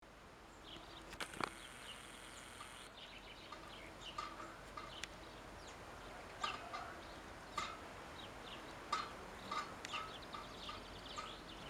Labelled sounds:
House Sparrow (Passer domesticus)
- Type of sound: call
- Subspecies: domesticus
- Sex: male
- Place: Toky, Pidvolochys'kyi district, Ternopil's'ka oblast, Ukraine
- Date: 2017-04-21 09:10